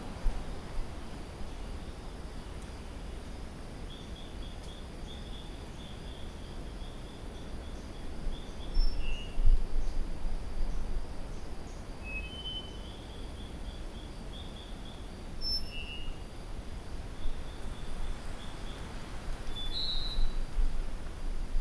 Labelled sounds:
Varied Solitaire (Myadestes coloratus)
- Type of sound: song